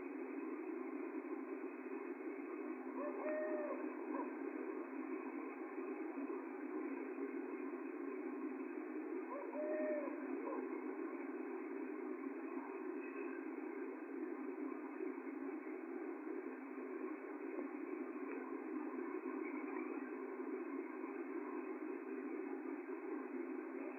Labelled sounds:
Eurasian Collared Dove (Streptopelia decaocto)
- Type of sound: song